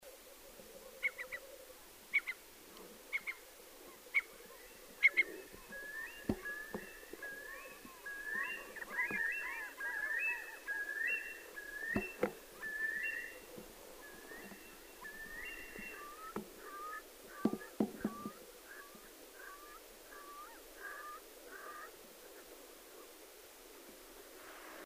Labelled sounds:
Eurasian Whimbrel (Numenius phaeopus)
- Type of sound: call
- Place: Sokas, Latvia
- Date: 2010-05-02 20:00
- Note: call alarm from in the flight